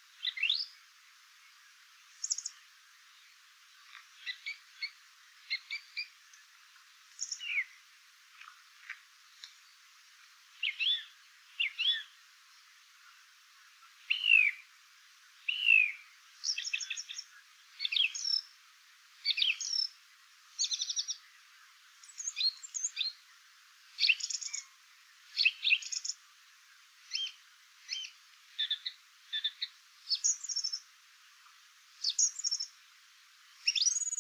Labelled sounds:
Song Thrush (Turdus philomelos)
- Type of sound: song